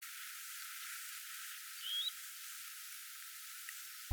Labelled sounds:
Black-necked Grebe (Podiceps nigricollis)
- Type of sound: call
- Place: Khromtau District, Aktobe, Kazakhstan
- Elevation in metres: 260
- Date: 2014-04-27 20:30